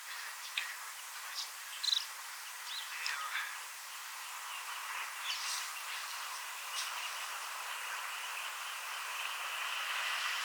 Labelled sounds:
Snow Bunting (Plectrophenax nivalis)
- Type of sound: call, flight call
- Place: Ouessant, Finistère, Bretagne, France
- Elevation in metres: 10
- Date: 2017-10-31 13:00